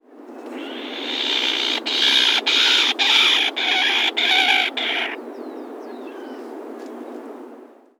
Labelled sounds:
Black Rail (Laterallus jamaicensis)
- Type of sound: call
- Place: Humedal Río Elqui (near La Serena), Elqui Province, Coquimbo, Chile
- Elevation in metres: 0
- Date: 2022-03-27 09:00